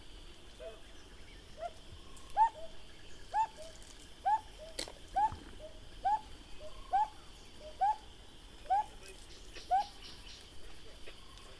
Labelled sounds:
Yellow-billed Barbet (Trachyphonus purpuratus)
- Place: Kinkiizi (near Buhoma), Wilaya ya Kanungu, Mkoa wa Magharibi, Uganda
- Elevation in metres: 1500
- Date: 2005-11-02 08:30